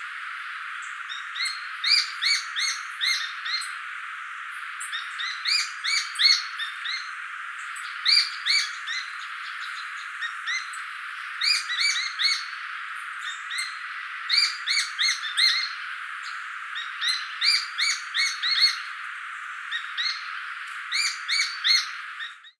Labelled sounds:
Black-billed Treehunter (Thripadectes melanorhynchus)
- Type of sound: song